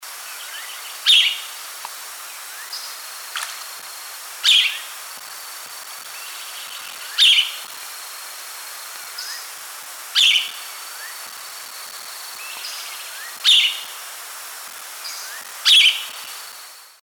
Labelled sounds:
Boat-billed Flycatcher (Megarynchus pitangua)
- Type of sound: dawn song
- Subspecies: pitangua
- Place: Ubatuba, SP. Corcovado, Brazil
- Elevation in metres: 40
- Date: 1995-04-14 06:00